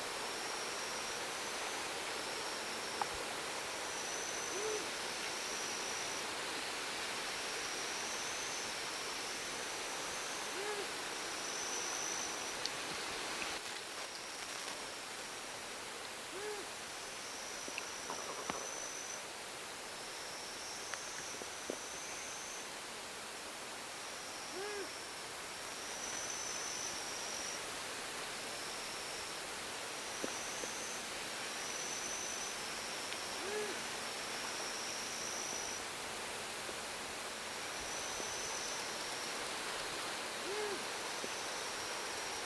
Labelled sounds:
Stygian Owl (Asio stygius)
- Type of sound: call